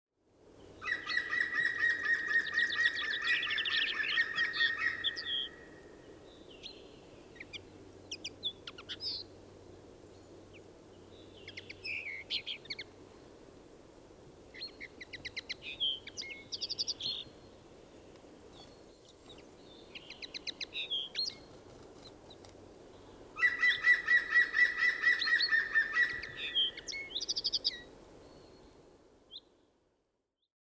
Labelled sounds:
European Green Woodpecker (Picus viridis)
- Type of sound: call
- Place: Stange, Innlandet, Norway
- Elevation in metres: 150
- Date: 2021-05-07 11:50